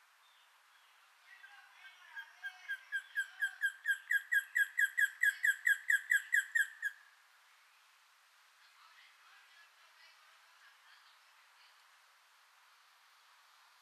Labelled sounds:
Buff-throated Woodcreeper (Xiphorhynchus guttatus)